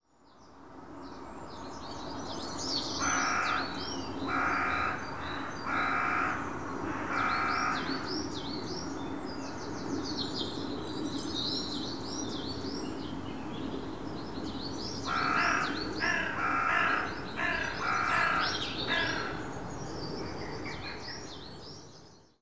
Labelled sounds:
Carrion Crow (Corvus corone)
- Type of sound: call, dawn song
- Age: adult
- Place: Kew Gardens Lion Gate (Stop P) (near Richmond), Greater London, England, United Kingdom
- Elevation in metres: 10
- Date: 2023-04-29 05:30
- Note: Dawn Chorus